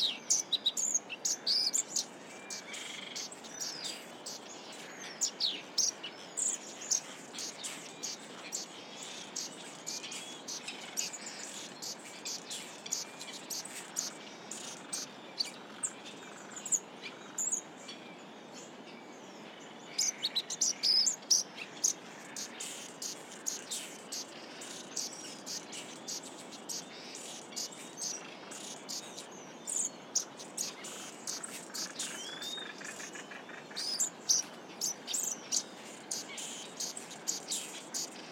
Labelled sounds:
Seychelles Sunbird (Cinnyris dussumieri)
- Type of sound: subsong
- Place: Bird Island, Seychelles
- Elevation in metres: 0
- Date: 2018-09-16 14:00